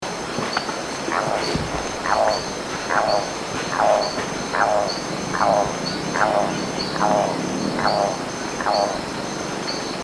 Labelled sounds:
Golden-collared Toucanet (Selenidera reinwardtii)
- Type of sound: song
- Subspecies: langsdorffii
- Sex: male
- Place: Mâncio Lima, State of Acre, Brazil
- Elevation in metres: 360
- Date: 2019-05-13 07:00